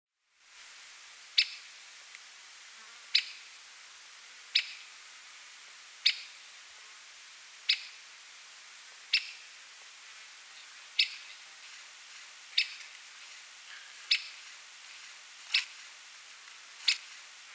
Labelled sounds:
White-winged Woodpecker (Dendrocopos leucopterus)
- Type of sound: call
- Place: Zhelturanga, Taukum Desert, Kazakhstan
- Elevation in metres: 370
- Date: 2013-07-22 18:00